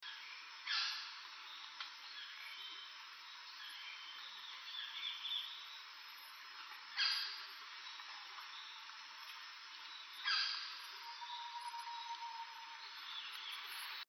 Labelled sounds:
Black-necked Red Cotinga (Phoenicircus nigricollis)
- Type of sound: song
- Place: Laguna Peregrinos, Sendero de la Cotinga Roja, Colombia
- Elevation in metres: 180
- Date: 2018-07-15 17:30
- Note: Bosque primario denso y oscuro a unos 400 metros de la laguna de Peregrinos